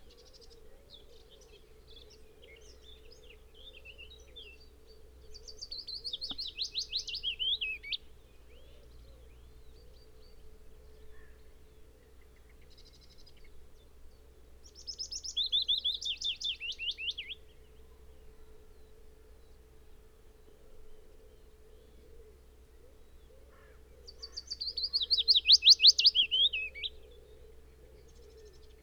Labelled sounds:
Willow Warbler (Phylloscopus trochilus)
- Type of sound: song